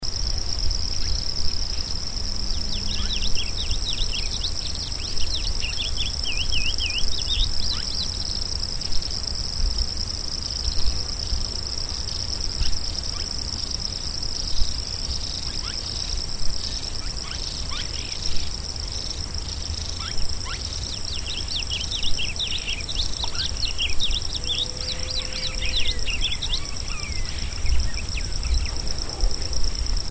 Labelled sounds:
Rusty-collared Seedeater (Sporophila collaris)
- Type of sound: song
- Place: Estancia El Estero, Alejandra, Ruta 1, Santa Fe, Argentina
- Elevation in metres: 40
- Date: 2012-03-05